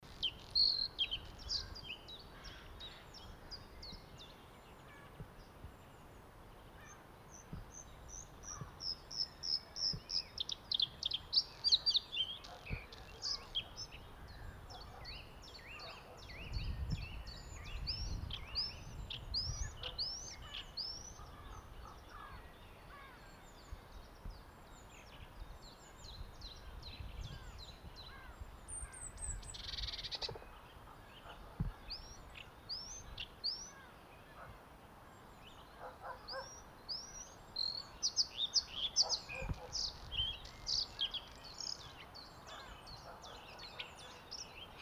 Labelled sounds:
Bluethroat (Luscinia svecica)
- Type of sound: song
- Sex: male
- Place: Wrocław Voivodeship (near Wrocław), Wrocław, Dolnośląskie, Poland
- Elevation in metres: 120
- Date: 2021-04-04 09:00
- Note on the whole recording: Bird provoked to sing using voice stimulation. There is no white spot on its throat